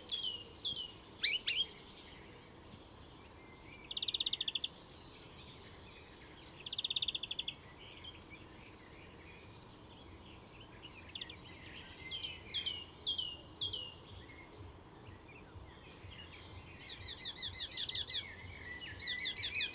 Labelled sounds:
Icterine Warbler (Hippolais icterina)
- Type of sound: song